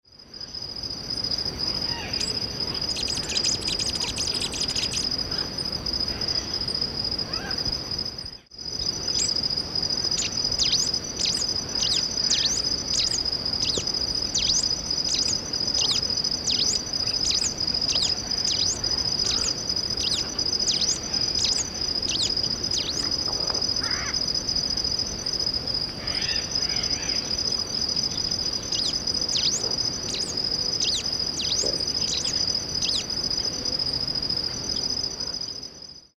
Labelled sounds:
Black-capped Warbling Finch (Microspingus melanoleucus)
- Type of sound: song
- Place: Jujuy: 6.3 km NW of El Bananal, Argentina
- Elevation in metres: 650
- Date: 2000-02-22 08:50
- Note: Same bird as previous recording Tape ref. A 120-129